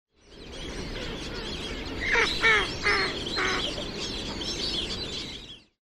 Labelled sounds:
Red-billed Teal (Anas erythrorhyncha)
- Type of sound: call
- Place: Tsarasaotra park, Antananarivo, Madagascar
- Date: 2012-10-15 08:00